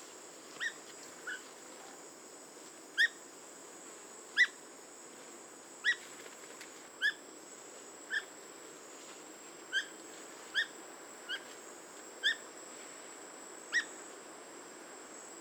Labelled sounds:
White-streaked Friarbird (Melitograis gilolensis)
- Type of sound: alarm call